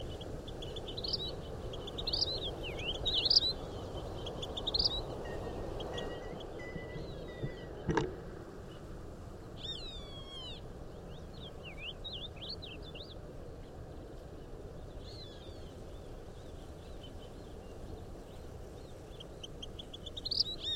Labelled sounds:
Vermilion Flycatcher (Pyrocephalus obscurus)
- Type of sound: song
- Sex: male
- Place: Minatitlan, refineria de SAnta Alejandrina, Veracruz, Mexico
- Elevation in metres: 40
- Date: 2016-06-03 09:30
- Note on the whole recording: wildtronics mono amplified DR05 perched